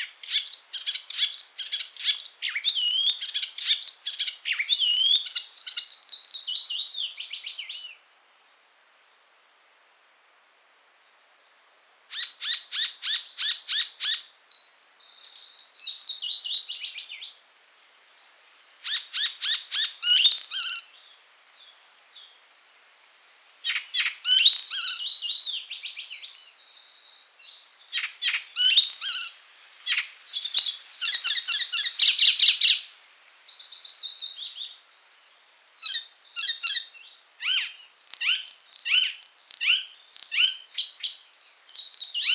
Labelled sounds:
Icterine Warbler (Hippolais icterina)